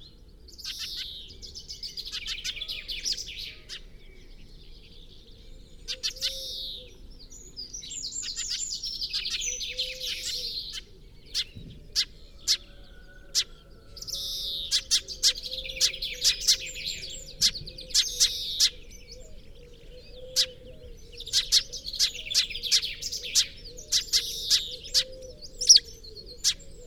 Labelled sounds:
Common Chaffinch (Fringilla coelebs)
- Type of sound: song